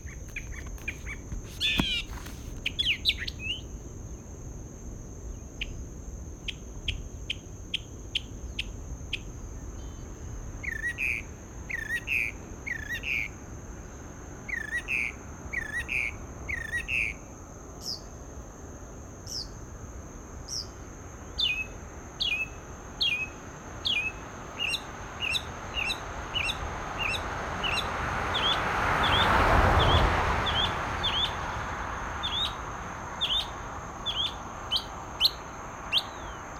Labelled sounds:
Northern Mockingbird (Mimus polyglottos)
- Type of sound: song
- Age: adult
- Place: Playalinda Beach, Brevard County, Florida, United States
- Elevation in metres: 0
- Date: 2021-07-18 6:36
- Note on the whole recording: Natural vocalization from a scrub bush. Bird imitated the follow birds songs; Reb-bellied Woodpecker call, Blue Jay, White-eyed Vireo, Northern Cardinal call, Eastern Kingbird, Florida Scrub-Jay, Carolina Wren, Osprey, and Eastern Towhee